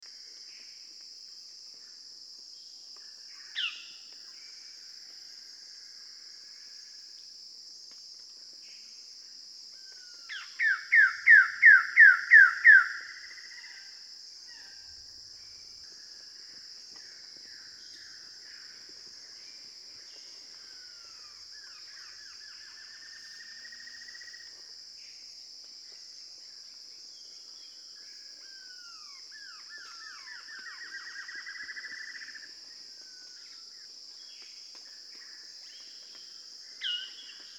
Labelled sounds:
Wilson's Bird-of-paradise (Diphyllodes respublica)
- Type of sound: song
- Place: Waigeo, Raja Ampat Islands, West Papua, Indonesia
- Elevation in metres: 750
- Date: 2014-12-27 07:43